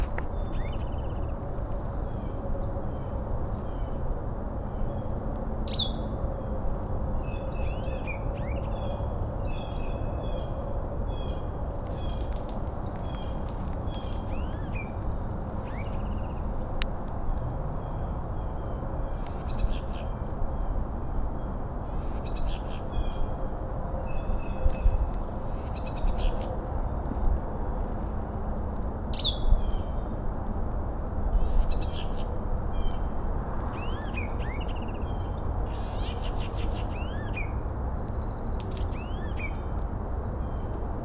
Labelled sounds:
Blue-headed Vireo (Vireo solitarius)
- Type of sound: alarm call, call, song
- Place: Halifax, Halifax Regional Municipality, Nova Scotia, Canada
- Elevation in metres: 70
- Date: 2015-05-15 09:30
- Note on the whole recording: BHVI interacting with at least one other bird of the same species. Alarm calls and bill-snapping sounds could be heard. There were a number (3-5) of BHVIs nearby this area (likely migrants)